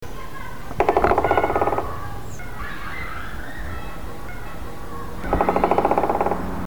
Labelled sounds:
Lineated Woodpecker (Dryocopus lineatus)
- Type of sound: drumming
- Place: Parque Ecológico Colônia Mineira, Apucarana - PR, Brazil
- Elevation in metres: 550
- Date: 2010-04-07 8:49